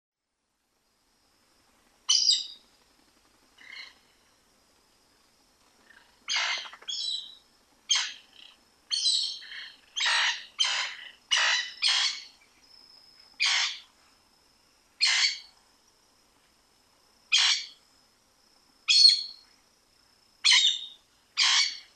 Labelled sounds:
Chestnut-eared Aracari (Pteroglossus castanotis)
- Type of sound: call
- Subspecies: australis
- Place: Yacutinga Lodge, Andresito, Misiones, Argentina